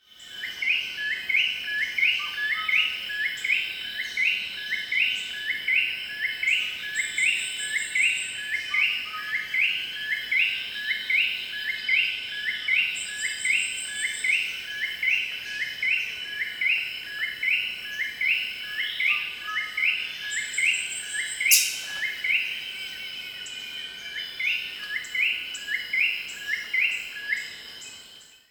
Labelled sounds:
Rufous-tailed Tailorbird (Orthotomus sericeus)
- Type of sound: song
- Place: Kubah National Park, waterfall trail, Sarawak, Malaysia
- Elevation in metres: 340
- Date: 2014-05-24 07:30
- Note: Two other song phrases